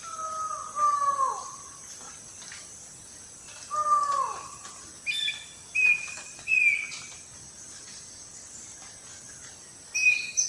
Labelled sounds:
Chestnut-backed Antbird (Poliocrania exsul)
- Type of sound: song